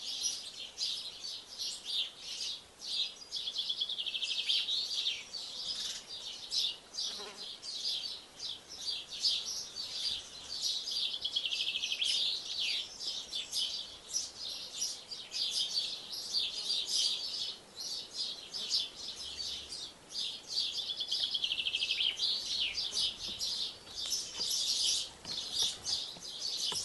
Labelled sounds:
House Sparrow (Passer domesticus)